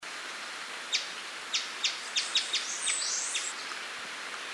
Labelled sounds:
Sombre Hummingbird (Eupetomena cirrochloris)
- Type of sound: call
- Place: Serra do Quengo, Usina Frei Caneca, Jaqueira, Pernambuco, Brazil
- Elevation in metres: 710
- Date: 2003-09-29 12:45
- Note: DCB 456-25